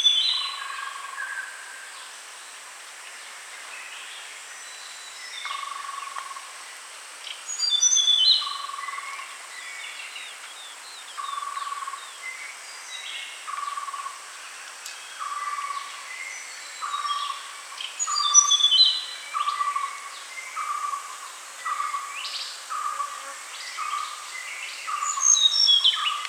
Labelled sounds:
Blue-throated Blue Flycatcher (Cyornis rubeculoides)
- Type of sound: song